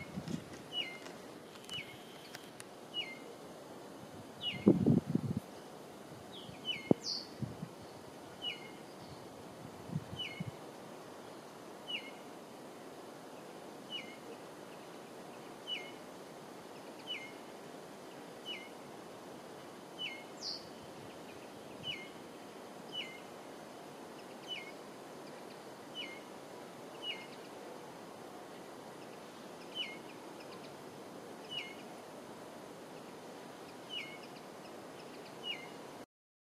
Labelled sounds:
Common Linnet (Linaria cannabina)